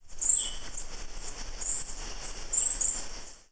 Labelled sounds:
Yellow-whiskered Bush Tanager (Chlorospingus parvirostris)
- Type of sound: call
- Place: Napo, Guacamayos ridge, Ecuador
- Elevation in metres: 2300
- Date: 2024-03-11 10:12